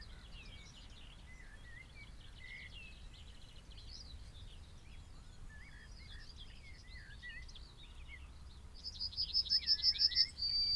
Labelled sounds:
Common Whitethroat (Curruca communis)
- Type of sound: song